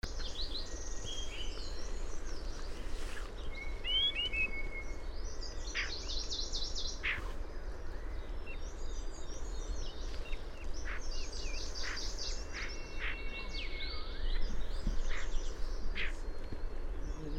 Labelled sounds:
Three-toed Parrotbill (Cholornis paradoxus)
- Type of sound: call
- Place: Longcangou, Ya'an, Sichuan, China
- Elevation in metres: 2400
- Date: 2014-06-10 09:00
- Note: Calls of flock. Harsh "therr" calls